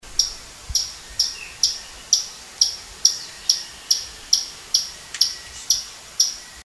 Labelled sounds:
Common Tody-Flycatcher (Todirostrum cinereum)
- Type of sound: song
- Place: San Jose, Costa Rica
- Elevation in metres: 190
- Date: 2014-05-09 09:00